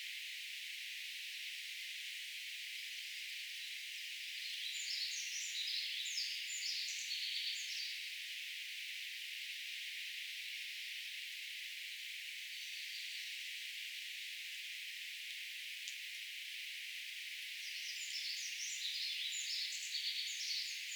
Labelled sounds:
Olive-backed Pipit (Anthus hodgsoni)
- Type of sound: song